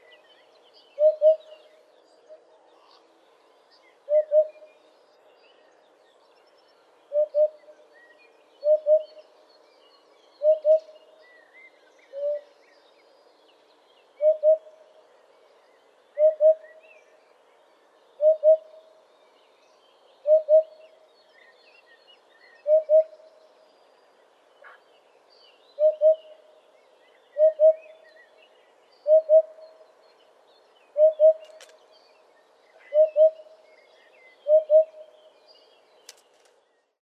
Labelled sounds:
Eurasian Hoopoe (Upupa epops)